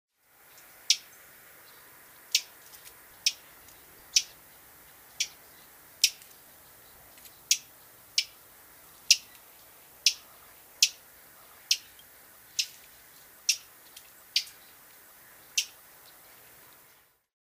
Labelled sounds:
Lincoln's Sparrow (Melospiza lincolnii)
- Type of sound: call
- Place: Dairymart Ponds, San Diego County, California, United States
- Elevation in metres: 10
- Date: 2018-11-10 07:31